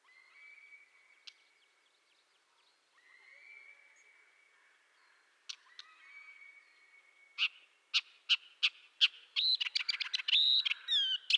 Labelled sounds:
Thick-billed Warbler (Arundinax aedon)
- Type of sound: song